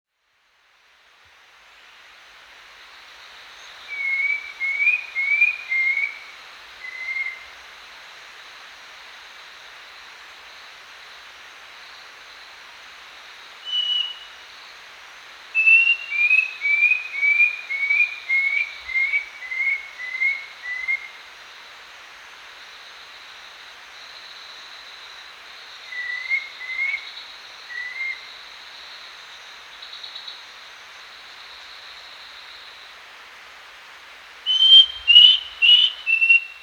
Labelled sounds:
Flutist Wren (Microcerculus ustulatus)
- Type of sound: song
- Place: La Escalera, Sierra de Lema, Bolívar, Venezuela
- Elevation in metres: 1200
- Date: 2006-12-05